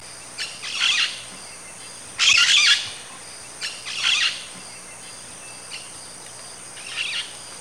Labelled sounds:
White-crowned Parrot (Pionus senilis)
- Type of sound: call
- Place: Rancho Cielito, Tamaulipas, Mexico
- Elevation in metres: 100
- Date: 2000-06-04 16:00
- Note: ID certainty 90%. (Archiv. tape 104 side A track 1 seq. A)